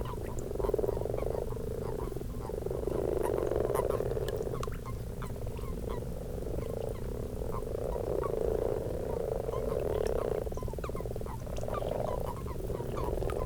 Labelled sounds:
Common Frog (Rana temporaria)
- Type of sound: advertisement call